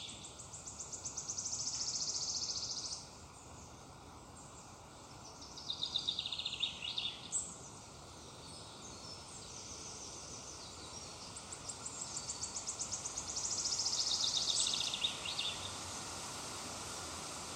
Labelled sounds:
Wood Warbler (Phylloscopus sibilatrix)
- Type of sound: song